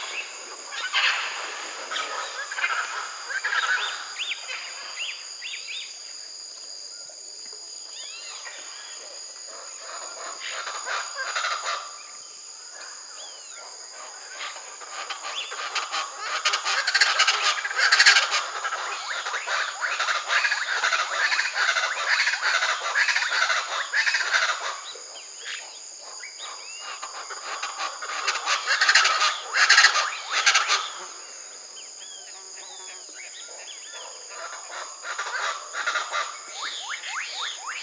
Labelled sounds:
Speckled Chachalaca (Ortalis guttata)
- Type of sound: song